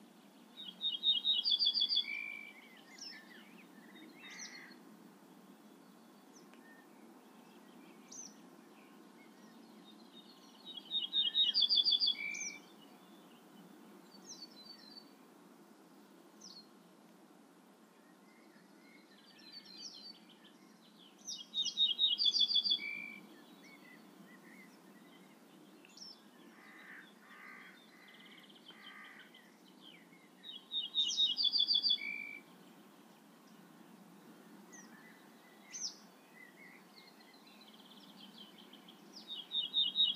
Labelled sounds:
Ortolan Bunting (Emberiza hortulana)
- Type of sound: song